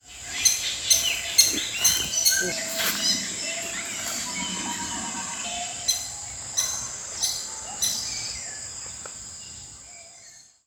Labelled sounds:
Maroon Woodpecker (Blythipicus rubiginosus)
- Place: Sri Phang Nga National Park, Thailand
- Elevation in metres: 50
- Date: 2023-01-27 08:00